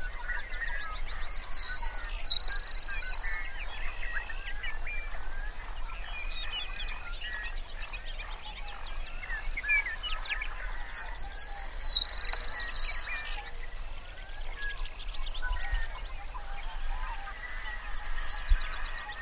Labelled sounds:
Baird's Sparrow (Centronyx bairdii)
- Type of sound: song